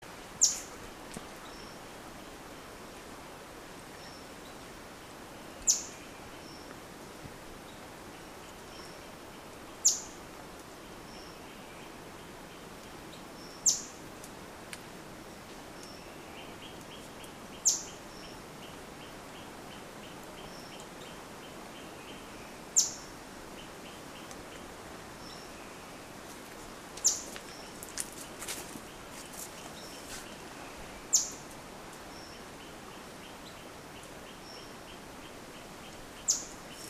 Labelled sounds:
Flavescent Flycatcher (Myiophobus flavicans)
- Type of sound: call
- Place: R. N. La Planada, Narino, Colombia
- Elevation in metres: 1700
- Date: 2016-08-20 15:00